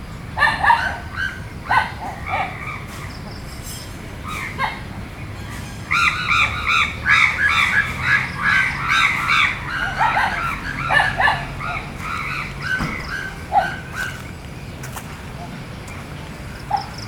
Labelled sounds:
House Crow (Corvus splendens)
- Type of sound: call